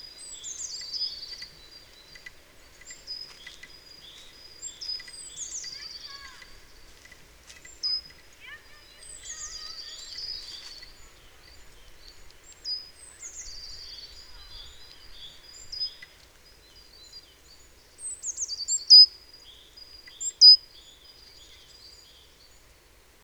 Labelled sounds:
Great Tit (Parus major)
- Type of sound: imitation